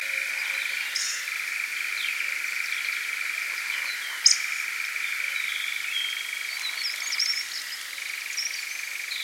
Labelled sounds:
Eurasian Woodcock (Scolopax rusticola)
- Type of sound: song
- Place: Mouliere forest, France
- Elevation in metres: 130
- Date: 2003-01-06 21:00